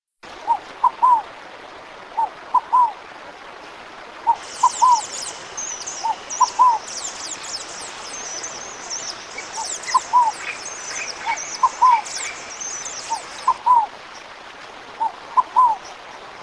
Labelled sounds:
Sooty-capped Hermit (Phaethornis augusti)
- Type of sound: song
- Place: Altamira Edo Barinas, Venezuela
- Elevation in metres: 750
- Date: 2009-09-12 00:00